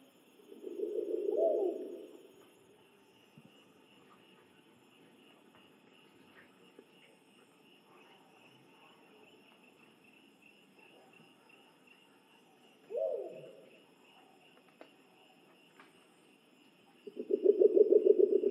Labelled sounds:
Black-banded Owl (Strix huhula)